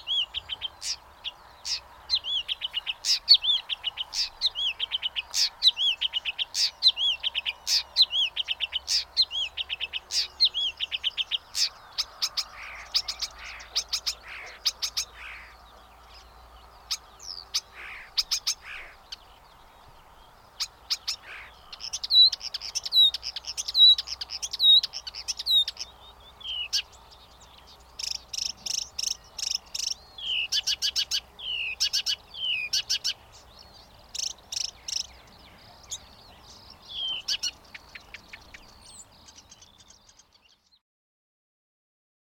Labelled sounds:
Blyth's Reed Warbler (Acrocephalus dumetorum)
- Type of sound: song